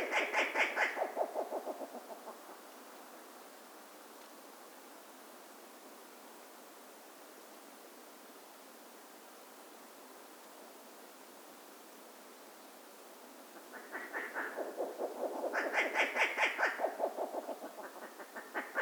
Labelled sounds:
Rufous-legged Owl (Strix rufipes)